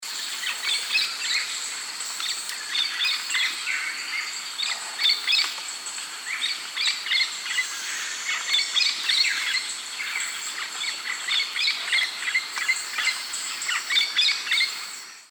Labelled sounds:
Pileated Parrot (Pionopsitta pileata)
- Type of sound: call
- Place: Boa Nova, BA - wet forest, Brazil
- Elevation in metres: 825
- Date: 2001-11-07 07:57
- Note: Humid forest. calls by a single bird , clinging to the trunk of a tree, perhaps investigating a potential nest site